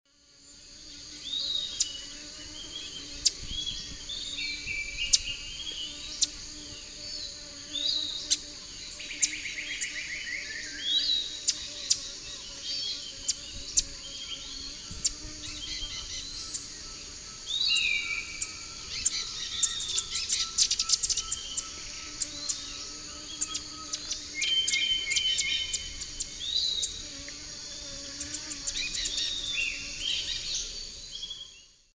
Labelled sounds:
Masked Tanager (Stilpnia nigrocincta)
- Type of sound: call, song
- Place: Sucumbíos: 'La Selva Jungle Lodge', n bank Río Napo, Ecuador
- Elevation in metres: 220